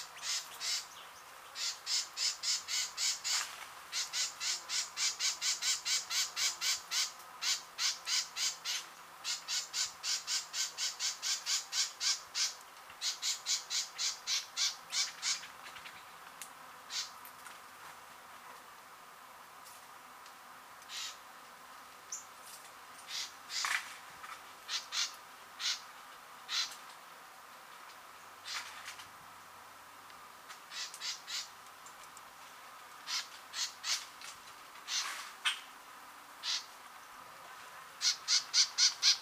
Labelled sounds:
White-eyed Vireo (Vireo griseus)
- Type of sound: call